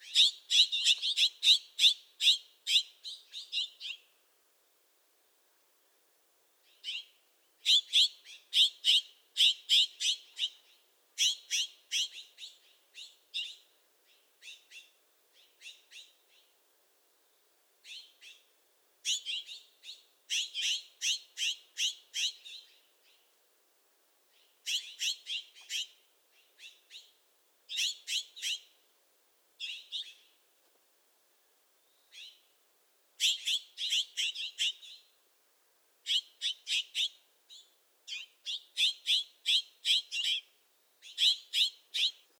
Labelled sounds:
Mexican Jay (Aphelocoma wollweberi)
- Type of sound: call